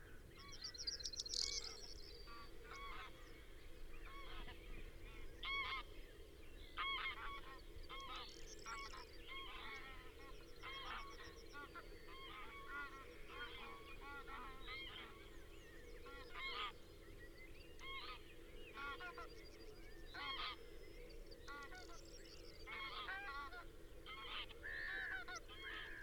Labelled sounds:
Greylag Goose (Anser anser)
- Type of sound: call, flight call
- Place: Ryedale District, (near Helperthorpe), North Yorkshire, England, United Kingdom
- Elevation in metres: 90
- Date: 2019-06-02 05:29
- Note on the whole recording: Greylag goose call ... not filtered ... parabolic ... background noise